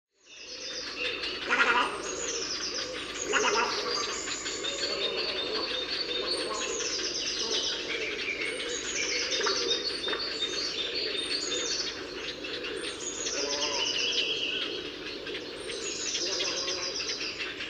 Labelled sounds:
Little Egret (Egretta garzetta)
- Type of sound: call
- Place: Zwin, West-Vlaanderen, Belgium
- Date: 2011-04-21 07:00